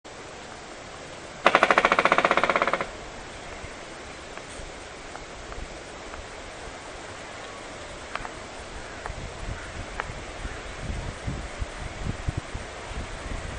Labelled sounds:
Black Woodpecker (Dryocopus martius)
- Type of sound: drumming
- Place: Kaduyskiy rayon, Vologodskaya oblast', Russian Federation
- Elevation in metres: 110
- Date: 2007-04-01 12:00